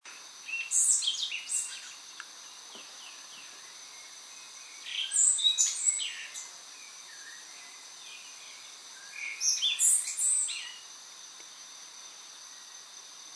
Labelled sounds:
Rufous-brown Solitaire (Cichlopsis leucogenys)
- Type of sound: song
- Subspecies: leucogenys
- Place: RPPN Serra Bonita, Camacan, BA, Brazil
- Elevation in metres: 658
- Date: 2010-02-06 13:00